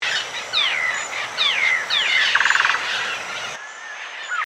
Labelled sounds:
Moustached Wren (Pheugopedius genibarbis)
- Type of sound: call
- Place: Cristalino Jungle Lodge, Alta Floresta, Mato Grosso, Brazil
- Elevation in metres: 260
- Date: 2018-08-30 17:00
- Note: About 20ft away in dense shrubs on edge of river